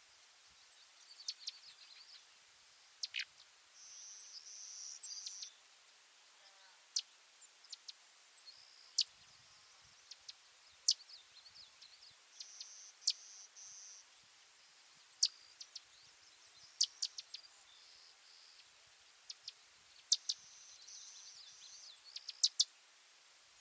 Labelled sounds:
Sedge Wren (Cistothorus stellaris)
- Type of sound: call
- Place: Foam Lake No. 276 (near Margo), Division No. 10, Saskatchewan, Canada
- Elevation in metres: 550
- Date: 2013-06-12 7:25